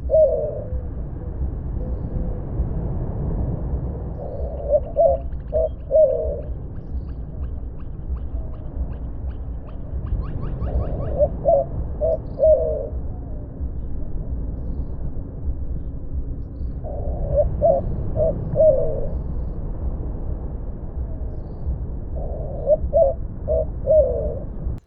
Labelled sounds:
White-winged Dove (Zenaida asiatica)
- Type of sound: song